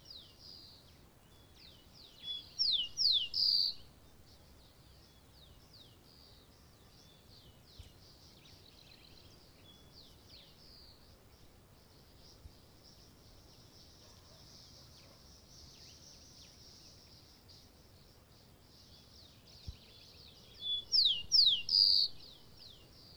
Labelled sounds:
Rufous-collared Sparrow (Zonotrichia capensis)
- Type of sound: song